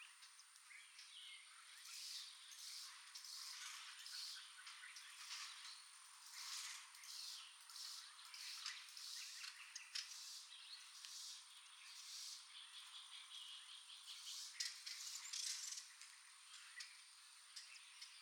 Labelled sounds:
Broad-billed Hummingbird (Cynanthus latirostris)
- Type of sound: flight call
- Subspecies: magicus
- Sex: male
- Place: Patagonia - Sonoita Creek Preserve, Santa Cruz county, Arizona, United States
- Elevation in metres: 1200
- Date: 2019-08-03 10:40